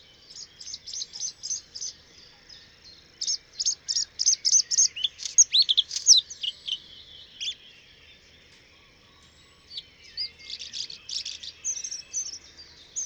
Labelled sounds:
Bluethroat (Luscinia svecica)
- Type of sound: song
- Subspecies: cyanecula
- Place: Wageningen, Wageningen, Gelderland, Netherlands
- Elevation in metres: 10
- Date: 2018-04-29 06:30